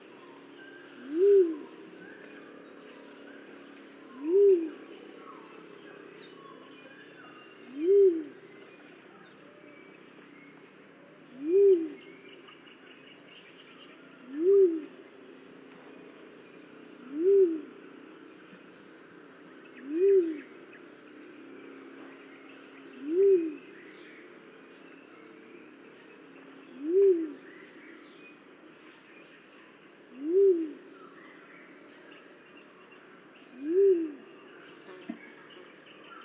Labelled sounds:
Banded Fruit Dove (Ptilinopus cinctus)
- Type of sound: song
- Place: Alor Selatan, Kabupaten Alor, Nusa Tenggara Timur, Indonesia
- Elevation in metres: 1100
- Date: 2017-06-17 07:00